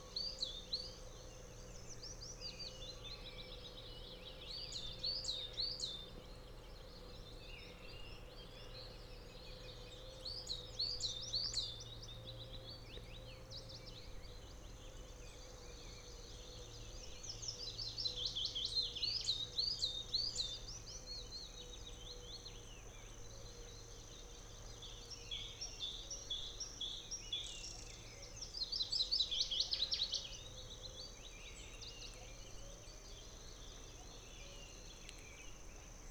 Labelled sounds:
Common Grasshopper Warbler (Locustella naevia)
- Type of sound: song